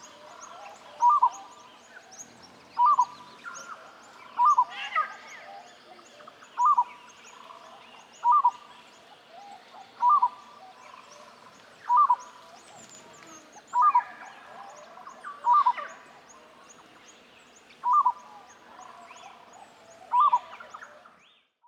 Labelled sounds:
Peaceful Dove (Geopelia placida)
- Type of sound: song